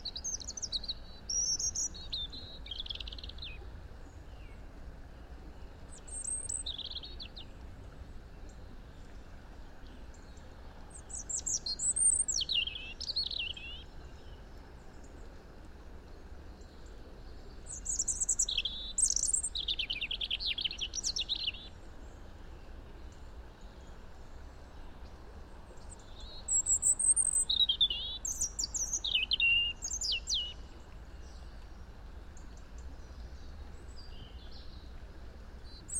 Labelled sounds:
European Robin (Erithacus rubecula)
- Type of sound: song